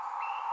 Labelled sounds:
Swainson's Thrush (Catharus ustulatus)
- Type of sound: flight call
- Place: South Kingstown, Washington County, Rhode Island, United States
- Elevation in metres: 10
- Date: 2014-10-06 06:14